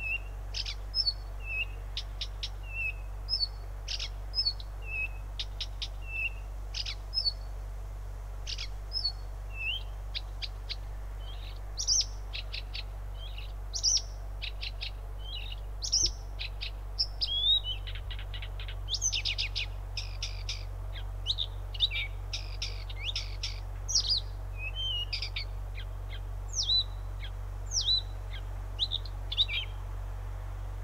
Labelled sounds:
Blyth's Reed Warbler (Acrocephalus dumetorum)